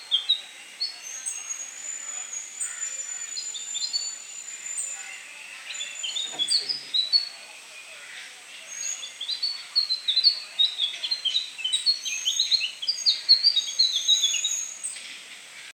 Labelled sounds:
Olive Sunbird (Cyanomitra olivacea)
- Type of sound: song